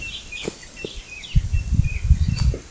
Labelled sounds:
Grey Francolin (Ortygornis pondicerianus)
- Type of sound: call
- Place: Nelapattu Bird Sanctuary (near Nelapattu), Nellore, Andhra Pradesh, India
- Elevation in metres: 30
- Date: 2018-11-11 11:34